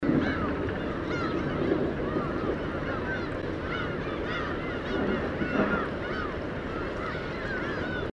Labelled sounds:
Black-tailed Gull (Larus crassirostris)
- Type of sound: call
- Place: Zhoushan Shi, Zhejiang Sheng, China
- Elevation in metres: 10
- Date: 2015-05-02 08:00
- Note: Group of hundreds of individuals calling in Harbour. Call is nasal and high-pitched